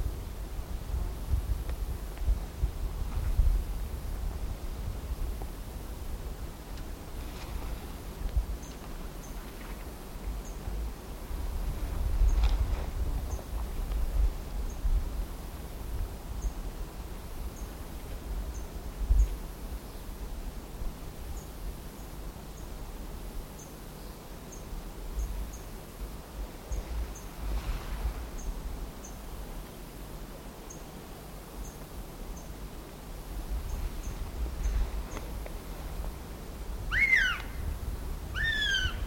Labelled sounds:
Sichuan Jay (Perisoreus internigrans)
- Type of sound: call